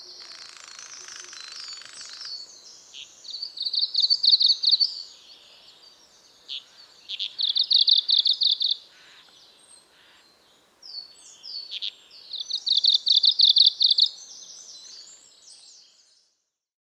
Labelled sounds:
Japanese Leaf Warbler (Phylloscopus xanthodryas)